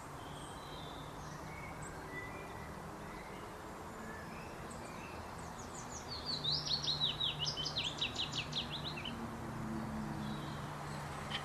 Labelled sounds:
Willow Warbler (Phylloscopus trochilus)
- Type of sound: song